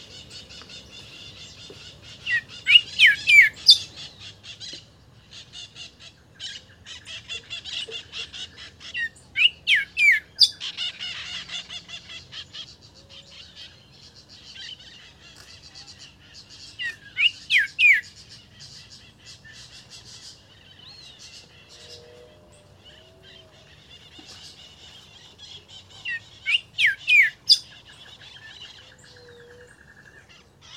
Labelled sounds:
Olivaceous Saltator (Saltator olivascens)
- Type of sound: call, song
- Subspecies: olivascens
- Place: Alvarado, Alvarado, Tolima, Colombia
- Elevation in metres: 420
- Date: 2020-06-26 08:30